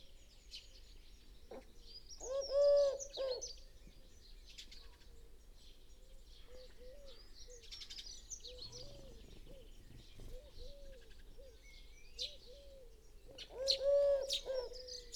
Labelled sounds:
Eurasian Collared Dove (Streptopelia decaocto)
- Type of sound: call
- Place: Ryedale District (near Helperthorpe), North Yorkshire, England, United Kingdom
- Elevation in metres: 80
- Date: 2015-06-12 05:40